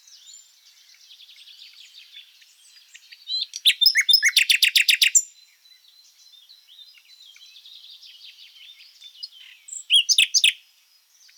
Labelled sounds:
Common Nightingale (Luscinia megarhynchos)
- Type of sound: song